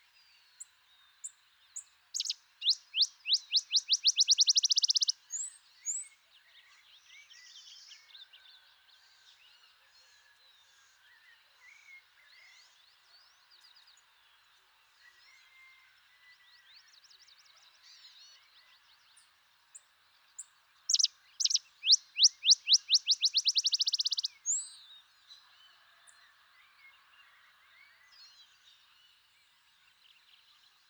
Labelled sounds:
Botteri's Sparrow (Peucaea botterii)
- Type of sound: song